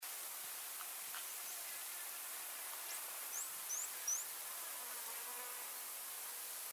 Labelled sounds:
Wedge-tailed Hillstar (Oreotrochilus adela)
- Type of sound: flight call
- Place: Middle Cerro Tunari, Cochabamba dept., Bolivia
- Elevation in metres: 3400
- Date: 2007-07-08 09:30
- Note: Natural flight call from a bird seen naked-eye as it passed over arid temperate brush. At the time, I thought it was probably Oreotrochilis adela, and comparing it to recordings here on XC, it seems like that is a likely identification